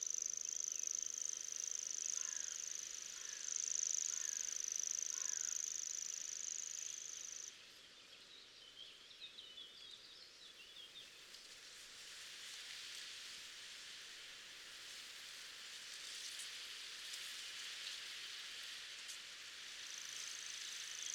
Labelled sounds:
Common Grasshopper Warbler (Locustella naevia)
- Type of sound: song